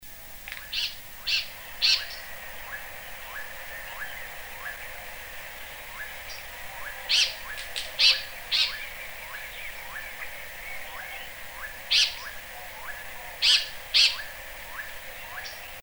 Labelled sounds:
Yellow Oriole (Icterus nigrogularis)
- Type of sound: Call
- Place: Rio Rancheria (desembocadura), Riohacha, La Guajira, Colombia
- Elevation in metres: 2
- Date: 2000-10-31 16:00